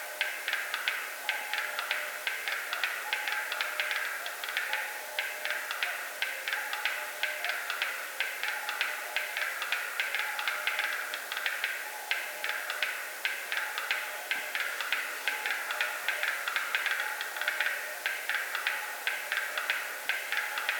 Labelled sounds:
Black-billed Capercaillie (Tetrao urogalloides)